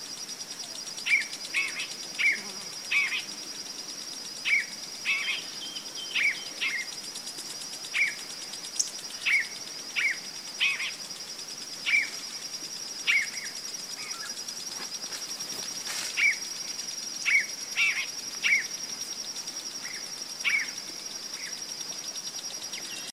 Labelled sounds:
Yellow-tailed Oriole (Icterus mesomelas)
- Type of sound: song